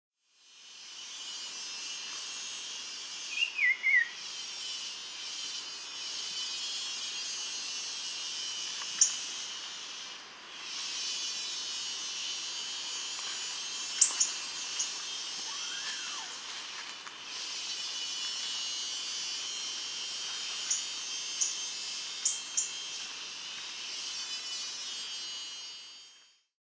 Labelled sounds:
Slate-colored Grosbeak (Saltator grossus)
- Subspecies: saturatus